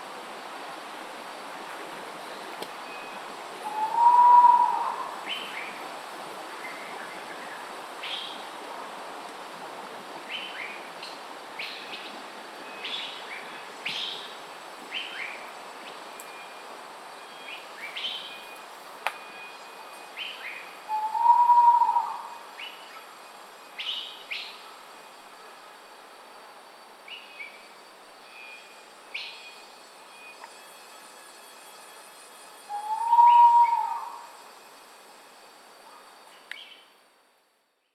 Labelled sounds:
Coral-billed Ground Cuckoo (Carpococcyx renauldi)
- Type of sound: song